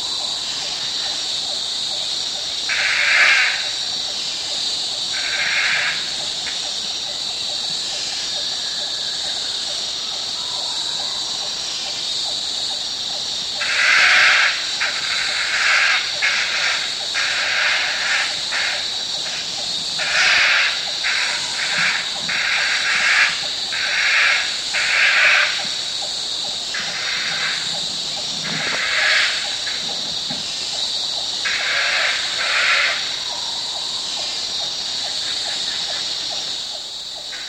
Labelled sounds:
Black Hornbill (Anthracoceros malayanus)
- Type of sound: call